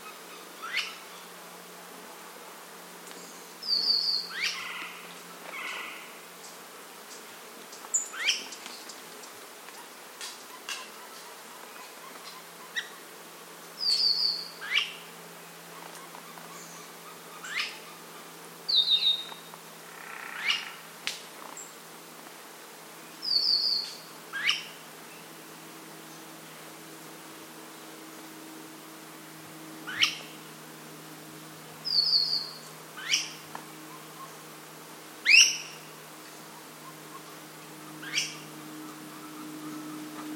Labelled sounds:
Nutting's Flycatcher (Myiarchus nuttingi)
- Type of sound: call